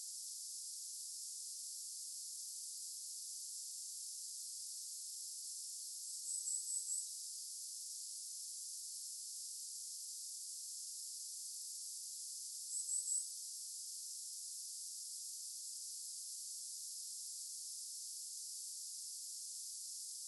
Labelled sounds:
Goldcrest (Regulus regulus)